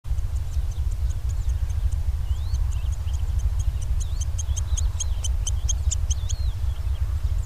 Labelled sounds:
Zitting Cisticola (Cisticola juncidis)
- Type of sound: call
- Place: sidi moussa-oualidia, el jadida, marruecos, Morocco
- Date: 2017-06-19